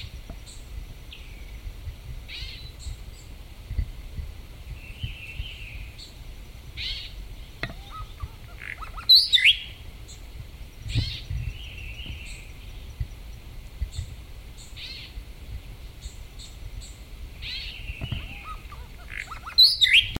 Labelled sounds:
Golden-winged Cacique (Cacicus chrysopterus)